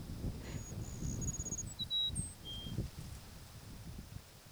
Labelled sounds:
Cassin's Sparrow (Peucaea cassinii)
- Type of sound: song
- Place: Rodeo, Hidalgo County, New Mexico, United States
- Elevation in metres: 1300
- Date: 2021-08-08